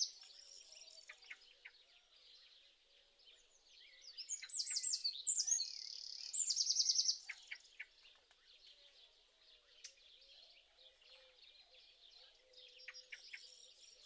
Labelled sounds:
Common Blackbird (Turdus merula)